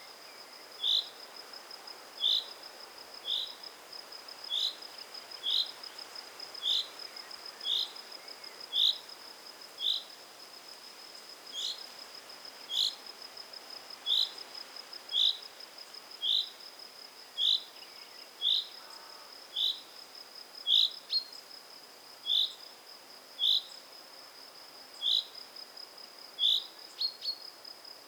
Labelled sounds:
Common Chaffinch (Fringilla coelebs)